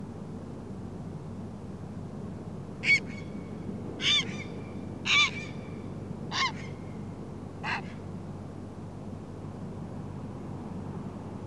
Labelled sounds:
Grey Heron (Ardea cinerea)
- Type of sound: nocturnal flight call
- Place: Ballyvoge, Cork, County Cork, Ireland
- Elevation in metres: 50
- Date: 2022-03-24 03:00